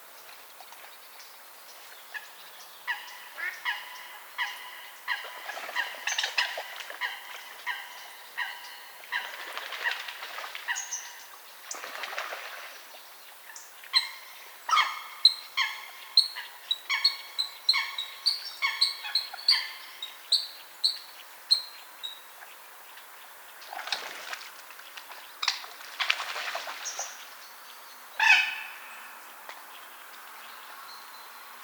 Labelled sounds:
Eurasian Coot (Fulica atra)
- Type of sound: call
- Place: Landsberg am Lech (near Thaining), Oberbayern, Bayern, Germany
- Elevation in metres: 650
- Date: 2021-09-10 9:18